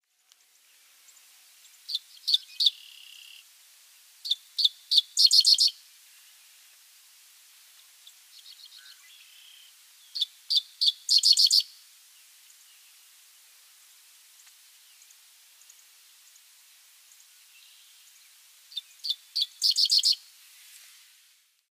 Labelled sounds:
Dickcissel (Spiza americana)
- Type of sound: song
- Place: Kelly Road, Lake County, Illinois, United States
- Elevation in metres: 240
- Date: 2017-06-11 19:45